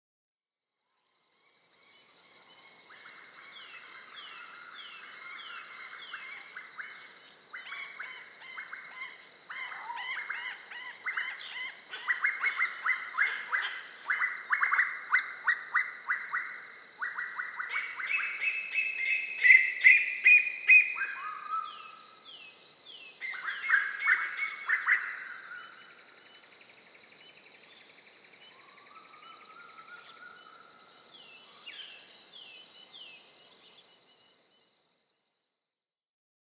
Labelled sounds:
Pacific Koel (Eudynamys orientalis)
- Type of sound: call
- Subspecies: cyanocephalus
- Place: Koombooloomba, Tablelands Regional, Queensland, Australia
- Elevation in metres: 700
- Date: 2020-01-19 07:30